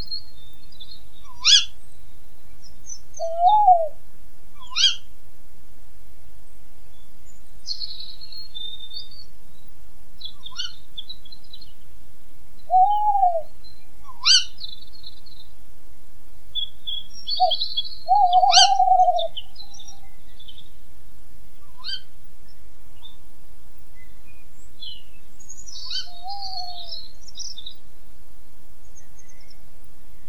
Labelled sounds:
Tawny Owl (Strix aluco)
- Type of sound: call